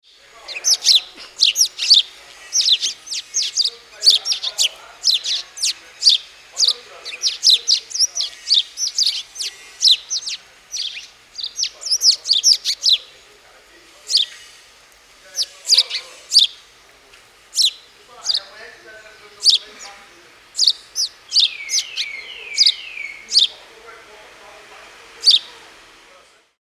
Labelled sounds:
House Sparrow (Passer domesticus)
- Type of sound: duet, song
- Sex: female, male
- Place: Queimados, Rio de Janeiro, Brazil
- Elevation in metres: 40
- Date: 2020-09-15 09:00
- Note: Macho em display para fêmea